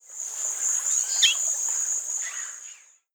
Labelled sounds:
Caqueta Seedeater (Sporophila murallae)
- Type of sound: call
- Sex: male
- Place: Reserva Natural Palmarí, Rio Javarí, AM, Brazil
- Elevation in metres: 80
- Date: 2018-09-18 07:00